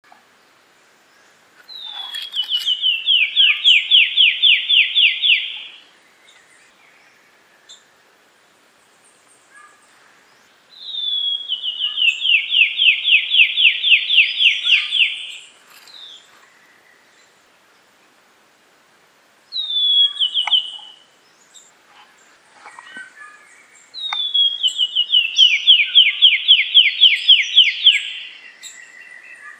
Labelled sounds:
Riverbank Warbler (Myiothlypis rivularis)
- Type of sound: song
- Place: Trilha dos Tucanos, Tapirai, São Paulo, Brazil
- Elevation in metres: 750
- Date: 2018-09-10 6:43